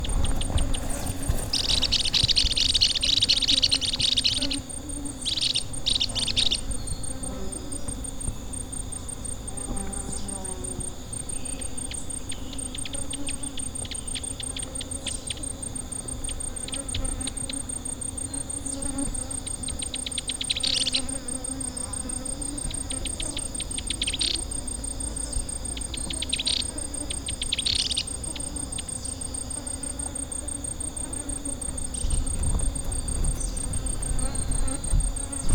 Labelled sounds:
Rufous-sided Pygmy Tyrant (Euscarthmus rufomarginatus)
- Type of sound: song
- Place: San Lorenzo de Pampa, Beni, BO, Bolivia
- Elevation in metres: 150
- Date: 2005-12-11 15:36
- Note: Habitat: Cerrado grassland. Weather: Overcast. Perch height: 15m. Distance to observer: 2m. Id-ed by: Sight. Sex of main vocalizer: pair. Number vocalizing: 2